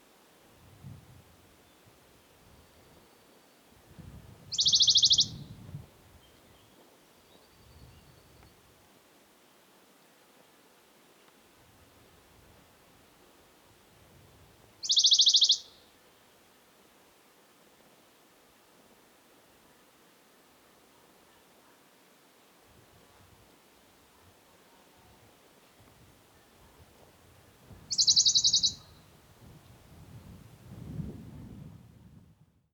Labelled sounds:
Western Bonelli's Warbler (Phylloscopus bonelli)
- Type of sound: song